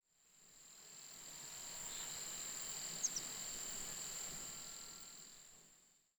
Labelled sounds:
Buff-bellied Pipit (Anthus rubescens)
- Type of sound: nocturnal flight call
- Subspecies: japonicus
- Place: Jiuduansha Wetland National Nature Reserve, Shanghai, China
- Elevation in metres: 0
- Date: 2023-09-06 22:30